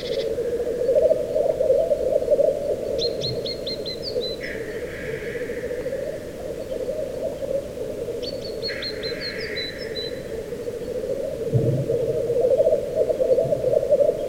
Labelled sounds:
Black Grouse (Lyrurus tetrix)
- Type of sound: song